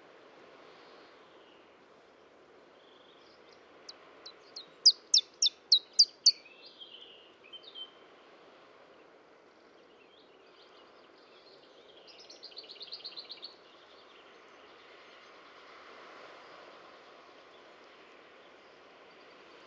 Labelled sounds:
Iberian Chiffchaff (Phylloscopus ibericus)
- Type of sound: song